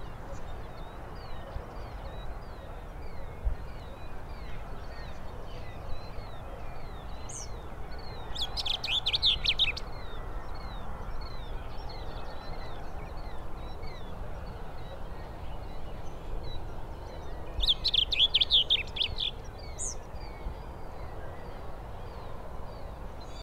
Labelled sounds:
Blue Grosbeak (Passerina caerulea)
- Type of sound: song